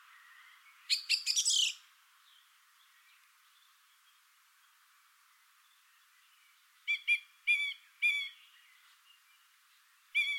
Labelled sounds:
Song Thrush (Turdus philomelos)
- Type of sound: song